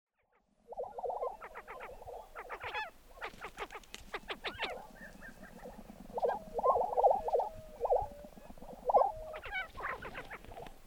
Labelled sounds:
Lesser Prairie Chicken (Tympanuchus pallidicinctus)
- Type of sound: male lekking sounds
- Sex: male
- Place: Mescalero Sands, Chaves County, New Mexico, United States
- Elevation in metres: 1300
- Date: 2017-04-03 06:15
- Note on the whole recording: Two males about 15m away on mic; in total there were at least 15 males displaying at the lek. Best booming series is at 1:22